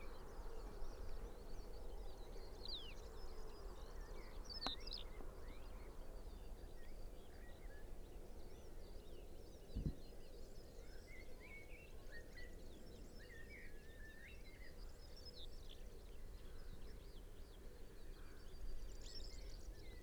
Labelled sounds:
Eurasian Skylark (Alauda arvensis)
- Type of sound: call, song
- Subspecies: arvensis
- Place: Ryedale District (near West Lutton), North Yorkshire, England, United Kingdom
- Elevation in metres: 100
- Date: 2022-07-11 06:17